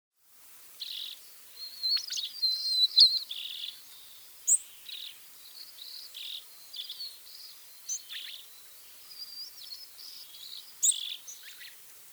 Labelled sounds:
White-crowned Sparrow (Zonotrichia leucophrys)
- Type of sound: call, song
- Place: Griswold Hills Recreation Area, San Benito County, California, United States
- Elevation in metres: 400
- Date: 2022-04-04 08:23
- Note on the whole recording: scattered birds on hillside